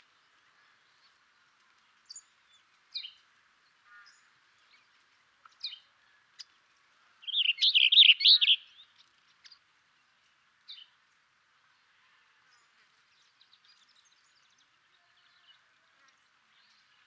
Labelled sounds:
Abyssinian Wheatear (Oenanthe lugubris)
- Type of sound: song